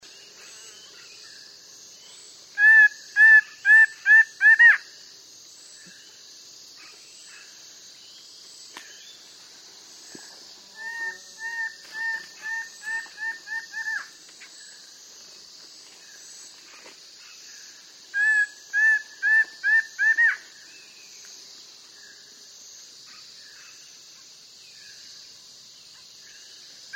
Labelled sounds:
Plain-winged Antshrike (Thamnophilus schistaceus)
- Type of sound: song
- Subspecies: schistaceus
- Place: Borba, Amazonas, Brazil
- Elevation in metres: 30
- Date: 2004-08-14 07:54
- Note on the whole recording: Terra firme forest. Pair, after playback. Lower pitched song is by male